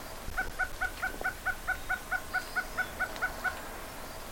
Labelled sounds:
Utcubamba Tapaculo (Scytalopus intermedius)
- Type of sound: song
- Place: Calla Calla pass, Leymebamba, Peru
- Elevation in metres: 3600
- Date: 2014-05-17 07:30
- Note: Seen very briefly moving through thick underbrush next to the road on the east side of the pass